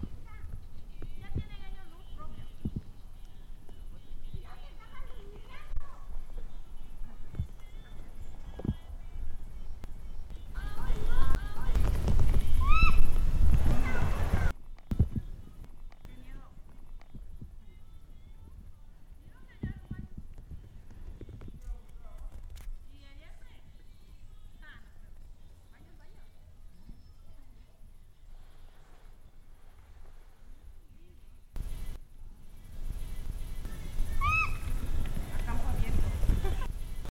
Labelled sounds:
Stygian Owl (Asio stygius)
- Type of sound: call